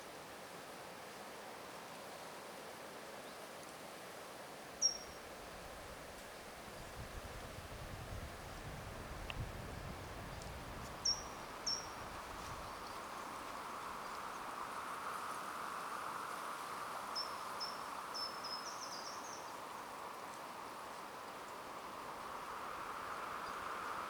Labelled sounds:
Short-toed Treecreeper (Certhia brachydactyla)
- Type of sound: call, song
- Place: Monte Gordo, Vila Real de Santo António, Faro, Portugal
- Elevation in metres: 0
- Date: 2019-02-28 15:54